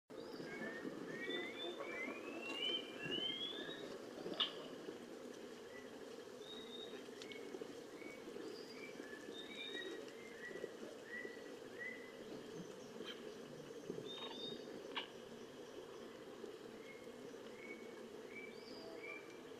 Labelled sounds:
Blue-throated Piping Guan (Pipile cumanensis)
- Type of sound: song
- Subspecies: grayi
- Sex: male
- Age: adult
- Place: RN Chuchini, Beni Department, Bolivia
- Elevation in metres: 150
- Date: 2021-11-08 08:36
- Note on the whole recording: not seen; one faint song at the start and a louder wing rattle after 0:24 (with a short softtail rattle right after it); interval shortened at 0:33 for three more piping songs from a few minutes later; shortened at 1:27, three more songs, widely spaced, the second at 2:02, the third at 2:54, both faint; shortened at 3:00, one more song